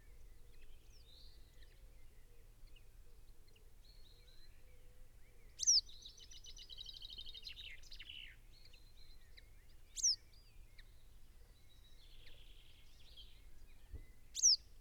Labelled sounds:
Western Yellow Wagtail (Motacilla flava)
- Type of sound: call